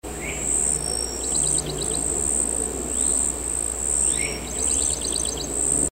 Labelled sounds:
Bachman's Sparrow (Peucaea aestivalis)
- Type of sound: song
- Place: Williams Road, Three Lakes WMA, Osceola, Florida, United States
- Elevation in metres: 20
- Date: 2013-04-13 11:30
- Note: Quiet song given from open pine forest